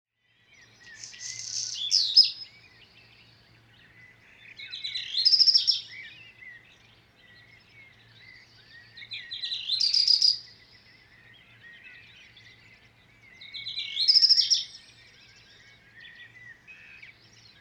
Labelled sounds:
Black Redstart (Phoenicurus ochruros)
- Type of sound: song
- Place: Cordes-sur-Ciel, Tarn, Occitanie, France
- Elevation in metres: 280
- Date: 2022-05-26 05:30